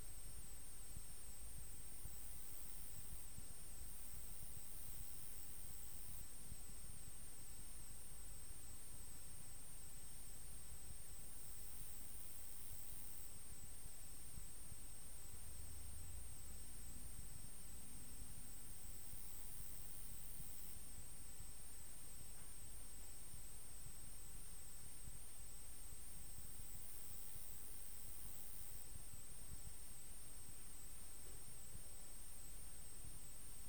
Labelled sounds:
Whitish Meadow Katydid (Conocephalus albescens)
- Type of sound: calling song